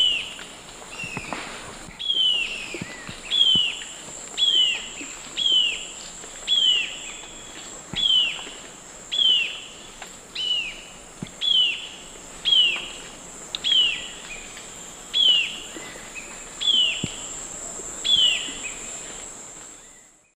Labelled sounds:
White-eared Jacamar (Galbalcyrhynchus leucotis)
- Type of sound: call
- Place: Sucumbíos: 'Sacha Lodge', n bank Río Napo, Ecuador
- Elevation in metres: 220